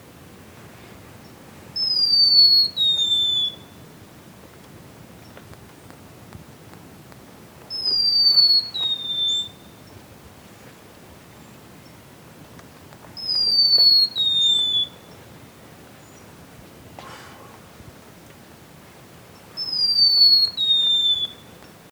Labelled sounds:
Buff-breasted Mountain Tanager (Dubusia taeniata)
- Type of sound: song